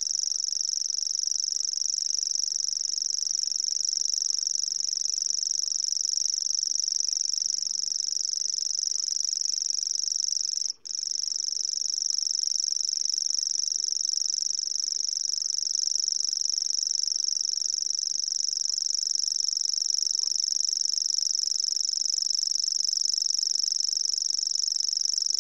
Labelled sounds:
Common Grasshopper Warbler (Locustella naevia)
- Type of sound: song